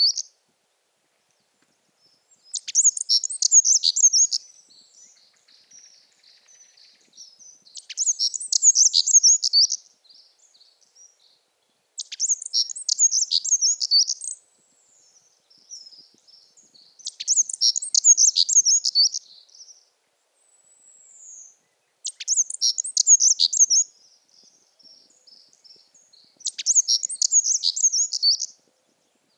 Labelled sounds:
Black-throated Accentor (Prunella atrogularis)
- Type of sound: song